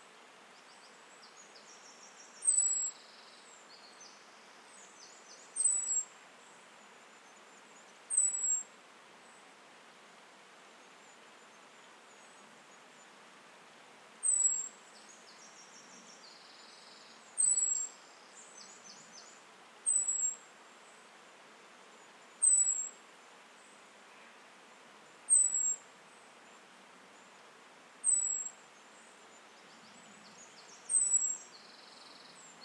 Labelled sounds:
European Robin (Erithacus rubecula)
- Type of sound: alarm call